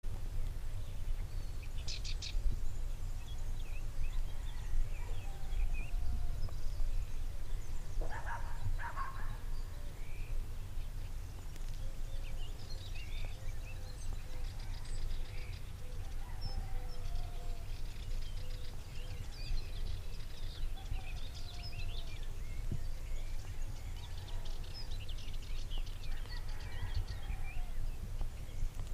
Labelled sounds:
Sardinian Warbler (Curruca melanocephala)
- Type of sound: call, song
- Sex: male
- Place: lora del río, sevilla, andalucía, Spain
- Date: 2014-03-22
- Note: Territorial conflict of two males. Mediterranean mixed forest with Pinus Pinea, Quercus Spp, Olea Europaea, and bushes of Cistus, Spp, Mirtus Comunis and another species. Disputa territorial de dos machos. Bosque mediterráneo con olivos, encinas y pinos y abundante matorral de jara, mirto y otras especies